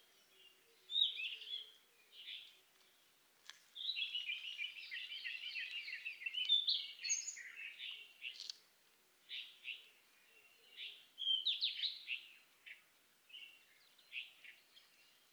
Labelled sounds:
Yellow-rumped Flycatcher (Ficedula zanthopygia)
- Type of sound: song